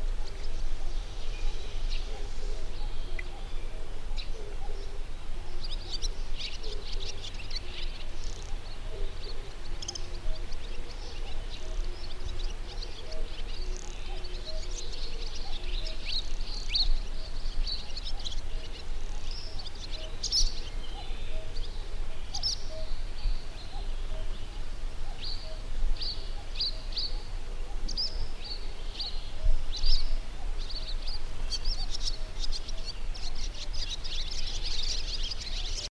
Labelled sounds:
Barn Swallow (Hirundo rustica)